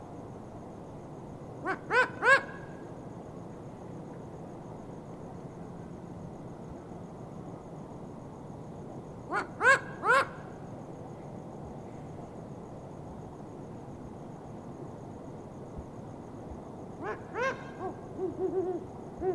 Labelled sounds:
Great Horned Owl (Bubo virginianus)
- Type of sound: call
- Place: East Loma Alta Drive, Altadena, Los Angeles County, California, United States
- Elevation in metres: 460
- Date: 2016-10-06 4:17
- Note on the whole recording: Wak wak calls recorded in a suburban neighborhood at a range of about 20 meters while the bird was perched on a tree. Equipment: Sony PCM-M10 recorder and a Sennheiser ME67 microphone. Edits to the file: trimmed at both ends